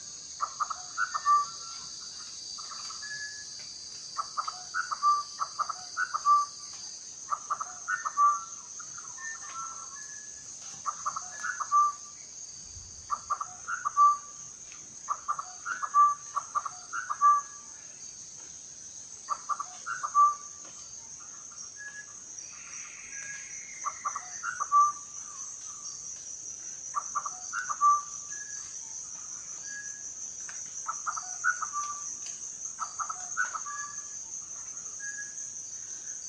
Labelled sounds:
Song Wren (Cyphorhinus phaeocephalus)
- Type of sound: song